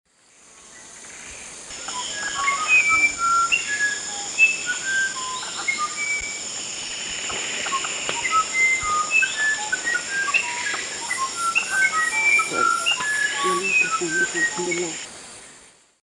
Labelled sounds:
Musician Wren (Cyphorhinus arada)
- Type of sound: song
- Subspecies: salvini
- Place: Sucumbíos: 'La Selva Jungle Lodge', n bank Río Napo, Ecuador
- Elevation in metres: 220